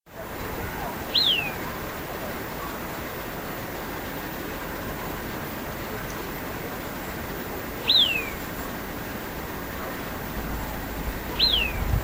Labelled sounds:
Mountain Elaenia (Elaenia frantzii)
- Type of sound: call
- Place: Parque Carmen de los Juncales, Tabio, Cundinamarca, Colombia
- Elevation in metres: 2800
- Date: 2013-09-21 10:19